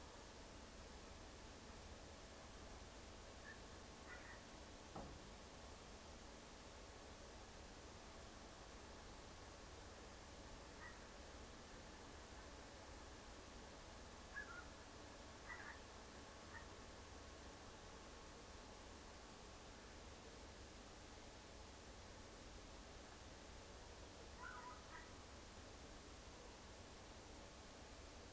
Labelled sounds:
Greater White-fronted Goose (Anser albifrons)
- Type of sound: nocturnal flight call
- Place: Minnertsga, Waadhoeke, Friesland, Netherlands
- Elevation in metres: 0
- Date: 2021-09-21 00:30
- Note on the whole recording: group